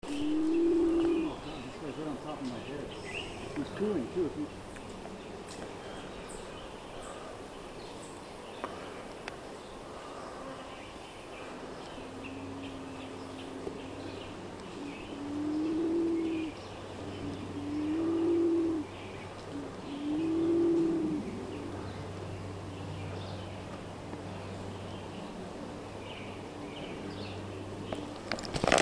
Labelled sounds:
Pink Pigeon (Nesoenas mayeri)
- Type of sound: call
- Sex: female
- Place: Bel Ombre, Savanne, Mauritius
- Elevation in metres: 30
- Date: 2013-12-03 09:00
- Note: A presumed female was calling, and the male came in shortly after and began to display